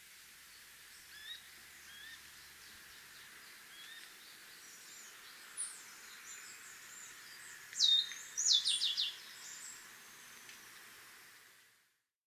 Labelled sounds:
Slaty Brushfinch (Atlapetes schistaceus)
- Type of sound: song